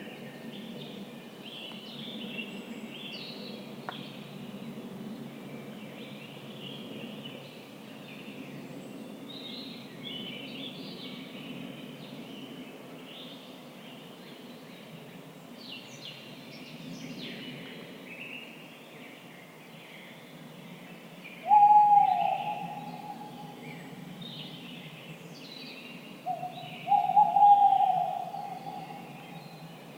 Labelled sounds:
Tawny Owl (Strix aluco)
- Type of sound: song